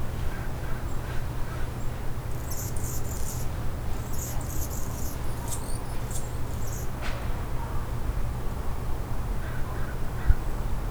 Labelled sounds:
Anna's Hummingbird (Calypte anna)
- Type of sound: song